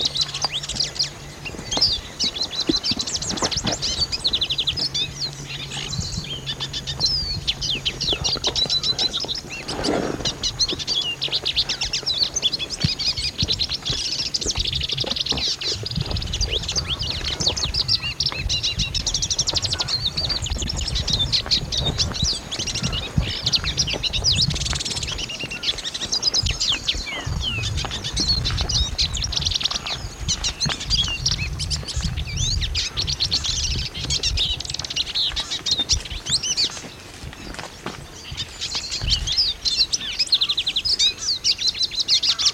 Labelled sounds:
Saffron Siskin (Spinus siemiradzkii)